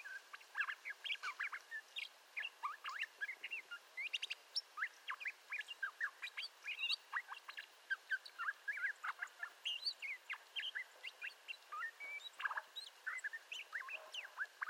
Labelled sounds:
Curve-billed Thrasher (Toxostoma curvirostre)
- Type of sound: whisper song